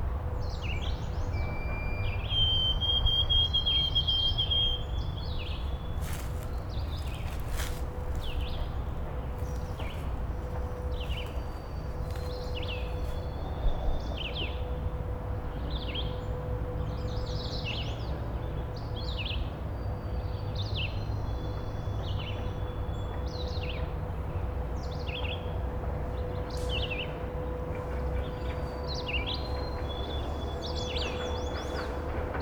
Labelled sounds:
White-throated Sparrow (Zonotrichia albicollis)
- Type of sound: song